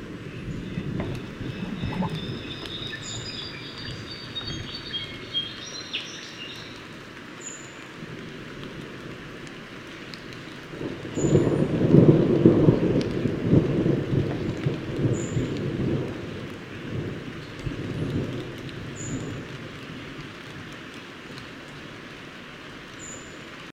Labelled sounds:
Brown-backed Solitaire (Myadestes occidentalis)
- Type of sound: song